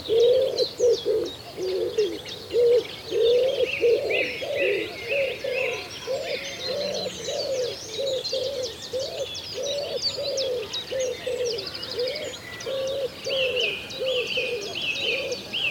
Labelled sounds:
Common Wood Pigeon (Columba palumbus)
- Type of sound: song
- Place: Arrondissement Antwerpen (near Kalmthout), Antwerp, Flanders, Belgium
- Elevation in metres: 20
- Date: 2022-05-30 10:00